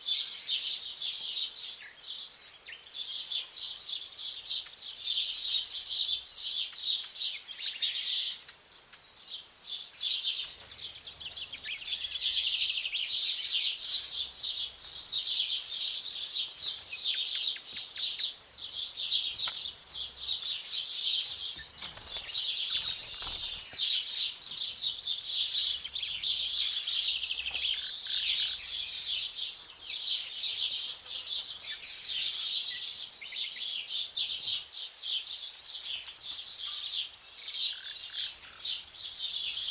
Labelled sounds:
House Sparrow (Passer domesticus)